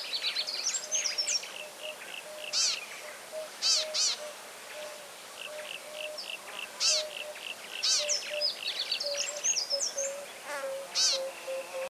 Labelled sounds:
Eastern Violet-backed Sunbird (Anthreptes orientalis)
- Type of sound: call